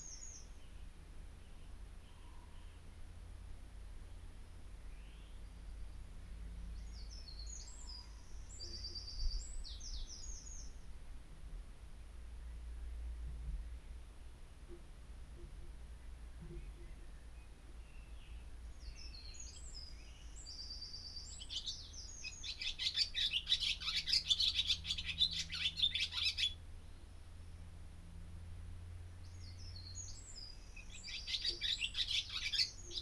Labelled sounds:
Barn Swallow (Hirundo rustica)